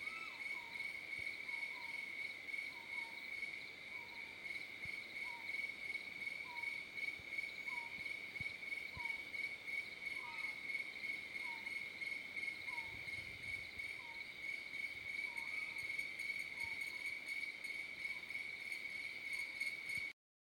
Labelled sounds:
Sao Tome Scops Owl (Otus hartlaubi)